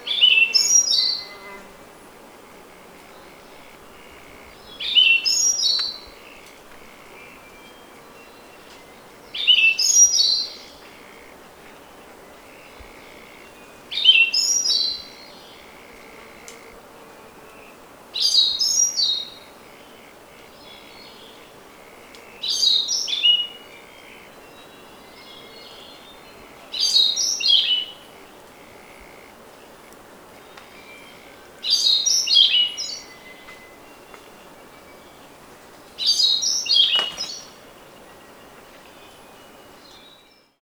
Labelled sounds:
Black-headed Nightingale-Thrush (Catharus mexicanus)
- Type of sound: song